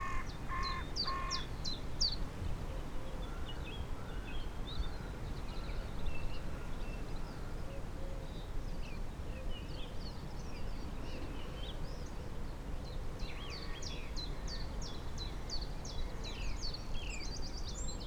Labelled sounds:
Common Chiffchaff (Phylloscopus collybita)
- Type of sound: song
- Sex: male
- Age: adult
- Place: Ryedale District (near West Lutton), North Yorkshire, England, United Kingdom
- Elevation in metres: 80
- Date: 2023-04-09 08:00